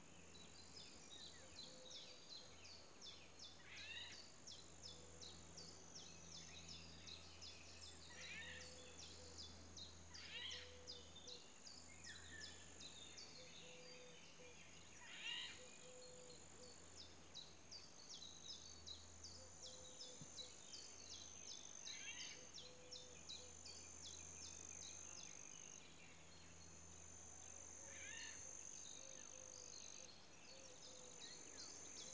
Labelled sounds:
Eurasian Golden Oriole (Oriolus oriolus)
- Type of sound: call
- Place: Cardesse (64) Lapuyade, France
- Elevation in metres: 240
- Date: 2022-06-29 07:30
- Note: Individual perched in a copse of Salix sp., Fraxinus exelsior) at the edge of a vine